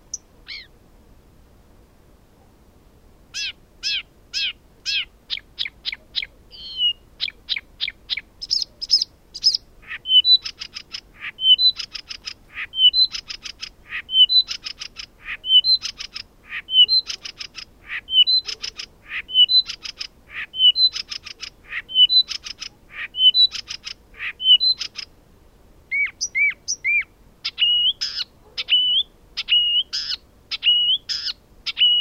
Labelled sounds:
Blyth's Reed Warbler (Acrocephalus dumetorum)
- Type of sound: song